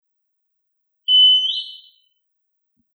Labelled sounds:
Grey-tailed Piha (Snowornis subalaris)
- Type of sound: song
- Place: Napo: V.Sumaco: 1 km S "Wild Sumaco Lodge", Ecuador
- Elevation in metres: 1300
- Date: 2017-09-04 11:00
- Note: I have erased all background sound at the beginning and end of the recording, primary forest, 7 or 8 mts over the ground, perching stilt, upward position